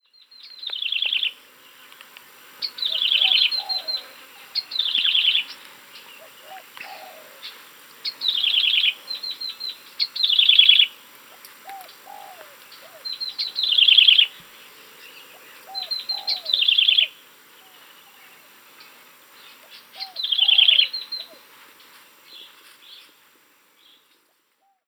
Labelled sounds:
Yellow-bellied Prinia (Prinia flaviventris)
- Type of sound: song
- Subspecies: delacouri
- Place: Nam Kham Nature Reserve, Chiang Saen District, Chiang Rai, Thailand
- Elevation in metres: 360
- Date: 2023-03-04 13:49